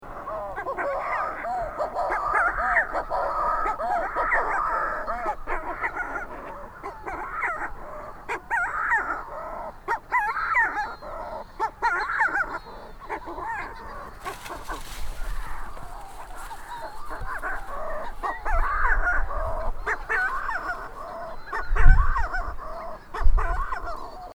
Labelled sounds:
Manx Shearwater (Puffinus puffinus)
- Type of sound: call
- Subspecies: puffinus
- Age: adult
- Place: Aberdaron, Gwynedd, Wales, United Kingdom
- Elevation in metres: 20
- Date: 2022-07-03 00:00
- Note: Calls from birds in burrows; following the new moon, calling began about 23.45